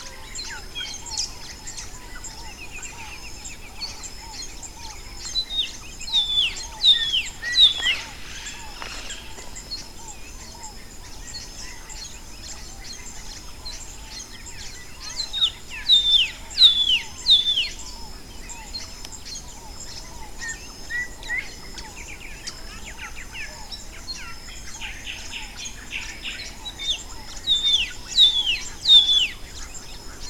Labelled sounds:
Vermilion Cardinal (Cardinalis phoeniceus)
- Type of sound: song